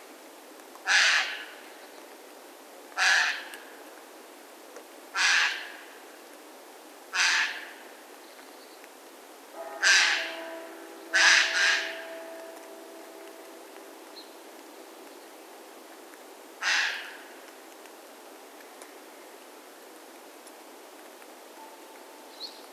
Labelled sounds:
Eurasian Jay (Garrulus glandarius)
- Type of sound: call